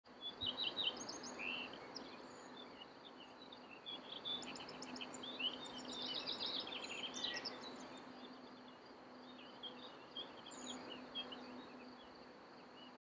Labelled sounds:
Common Redstart (Phoenicurus phoenicurus)
- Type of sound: song
- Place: Maggia, Vallemaggia, Ticino, Switzerland
- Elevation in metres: 360
- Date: 2017-05-22 10:00